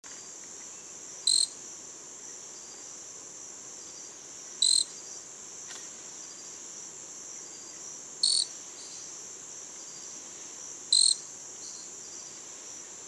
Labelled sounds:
Short-tailed Pygmy Tyrant (Myiornis ecaudatus)
- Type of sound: call, song
- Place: Pousada Thaimaçu. Rio São Benedito, Brazil
- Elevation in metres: 250
- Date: 2003-04-12 06:05
- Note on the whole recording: Single bird in secondary scrub